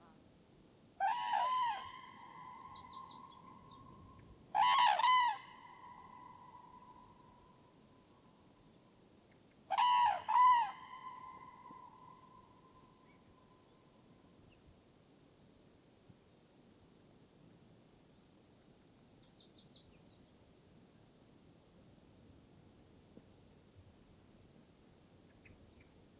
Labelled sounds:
Common Crane (Grus grus)
- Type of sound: flight call